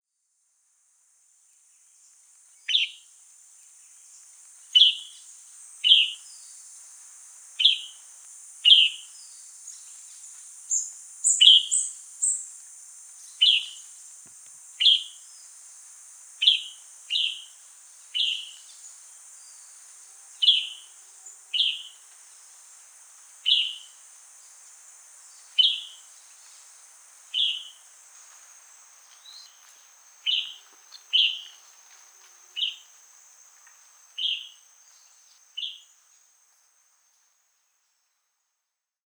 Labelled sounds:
White-breasted Wood Wren (Henicorhina leucosticta)
- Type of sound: call, song
- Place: Plantación trail, PN Soberiana, Panama
- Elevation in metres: 110
- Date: 2023-12-19 10:02